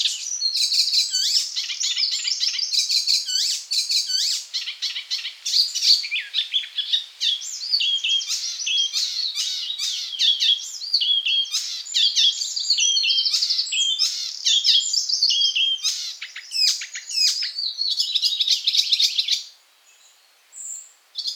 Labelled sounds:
Icterine Warbler (Hippolais icterina)